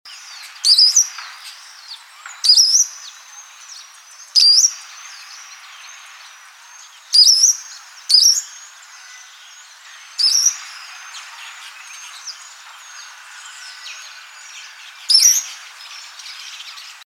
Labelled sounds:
Black-winged Lovebird (Agapornis taranta)
- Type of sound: call
- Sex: male
- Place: Awassa, Sidama, Southern Nations, Nationalities, and People's Region, Ethiopia
- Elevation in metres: 1700
- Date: 2015-01-20 08:02